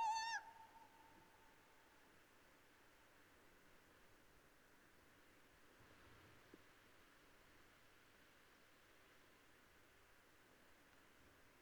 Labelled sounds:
Tawny Owl (Strix aluco)